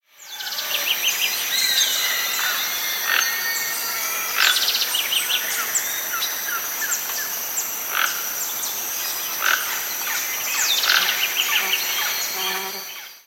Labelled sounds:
Toco Toucan (Ramphastos toco)
- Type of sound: call
- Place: Matoury, La Levée, French Guiana
- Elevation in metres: 10
- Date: 2019-09-11 07:00